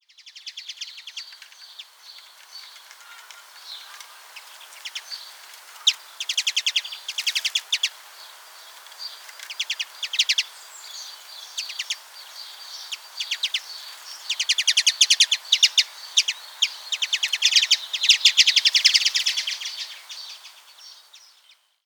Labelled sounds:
Twite (Linaria flavirostris)
- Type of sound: call
- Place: Træna, Nordland, Norway
- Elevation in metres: 0
- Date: 2015-05-23 06:00